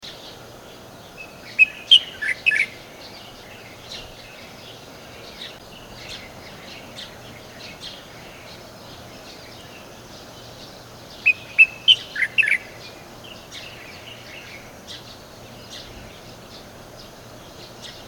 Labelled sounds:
Light-vented Bulbul (Pycnonotus sinensis)
- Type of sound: song
- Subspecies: formosae
- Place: Shanhua Township, Taiwan
- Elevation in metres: 0
- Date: 2008-02-23